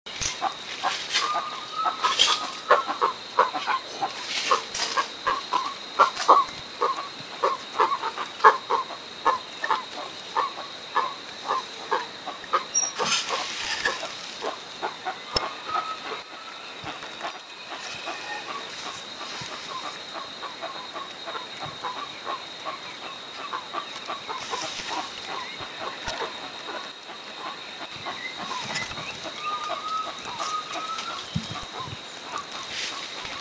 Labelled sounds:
Rusty-margined Guan (Penelope superciliaris)
- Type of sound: song
- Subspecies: jacupemba
- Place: Santa Rita do Novo Destino, Goiás, Chácara Jayrson, Brazil
- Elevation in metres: 500
- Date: 2018-09-23 18:10